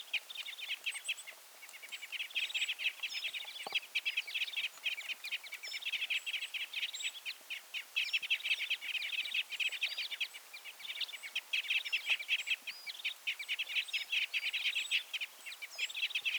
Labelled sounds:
Red Crossbill (Loxia curvirostra)